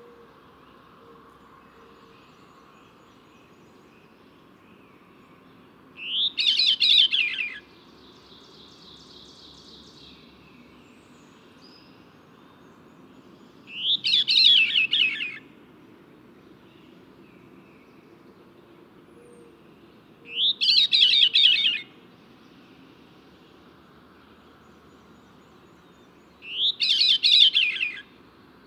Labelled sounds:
Veery (Catharus fuscescens)
- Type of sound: song